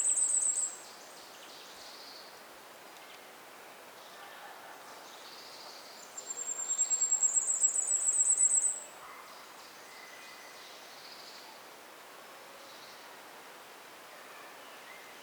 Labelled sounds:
Common Firecrest (Regulus ignicapilla)
- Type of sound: song